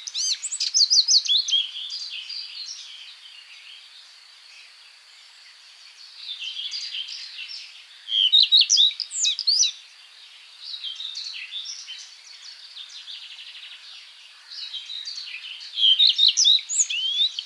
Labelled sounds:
Common Redstart (Phoenicurus phoenicurus)
- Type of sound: song